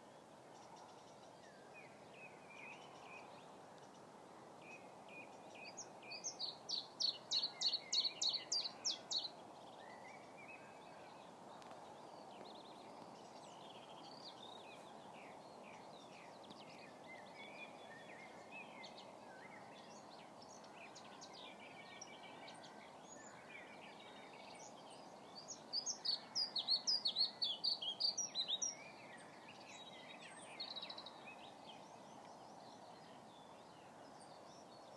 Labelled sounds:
Willow Warbler (Phylloscopus trochilus)